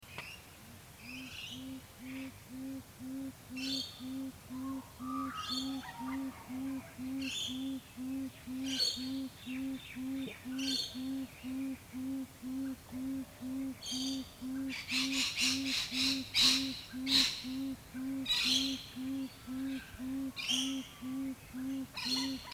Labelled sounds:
Tawny Frogmouth (Podargus strigoides)
- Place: Vincent Street (near Coburg), Moreland City, Victoria, Australia
- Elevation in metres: 60
- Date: 2022-01-16 07:00
- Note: A bird calling from a tree for at least an hour during daylight